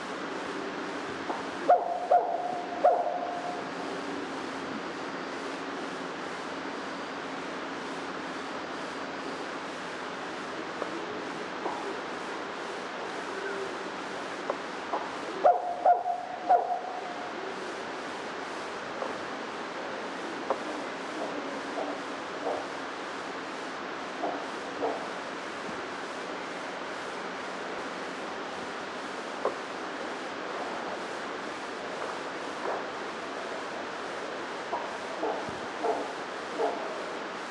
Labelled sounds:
Sungrebe (Heliornis fulica)